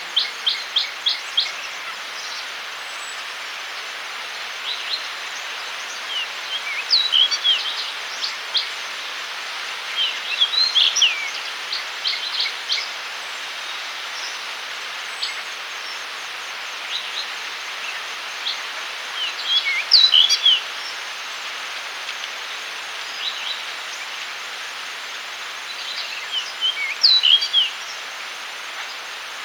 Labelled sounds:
Pied Bush Chat (Saxicola caprata)